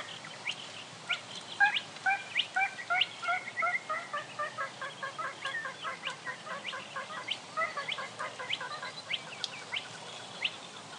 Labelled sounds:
Little Crake (Zapornia parva)
- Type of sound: song